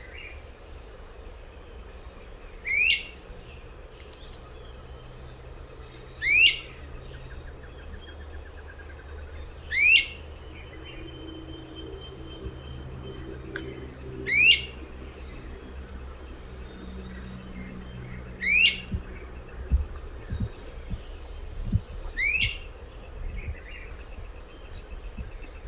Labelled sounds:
Great Crested Flycatcher (Myiarchus crinitus)
- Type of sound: call